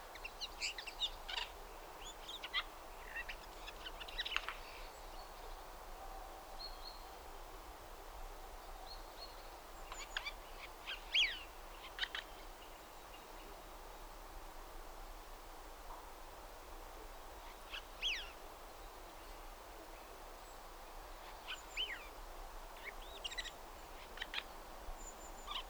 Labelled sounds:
Eurasian Jay (Garrulus glandarius)